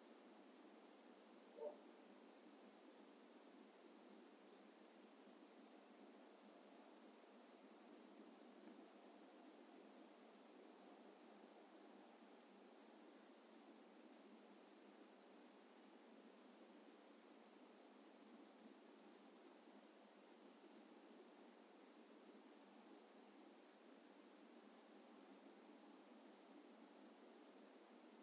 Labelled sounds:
Common Blackbird (Turdus merula)
- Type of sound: call